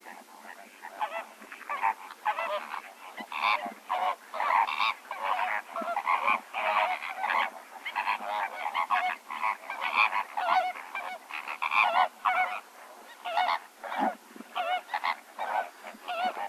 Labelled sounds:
Greater Flamingo (Phoenicopterus roseus)
- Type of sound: call
- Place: La Puebla del Río, Sevilla, Andalucía, Spain
- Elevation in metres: 20
- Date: 2016-02-03 02:00
- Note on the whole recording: The birds were in a large but shallow pond, with plenty of aquatic vegetation on the shores. Other birds can be heard such as mallards and black-winged stilts